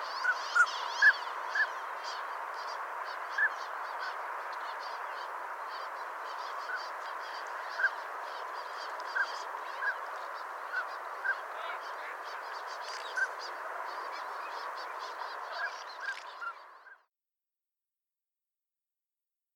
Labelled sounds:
Northern Pintail (Anas acuta)
- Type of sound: call